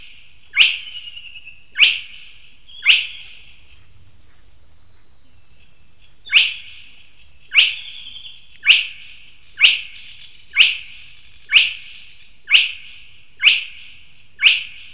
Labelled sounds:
Spotted Crake (Porzana porzana)
- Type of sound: song